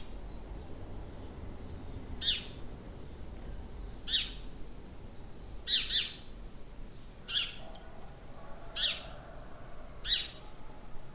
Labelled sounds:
House Sparrow (Passer domesticus)
- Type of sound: call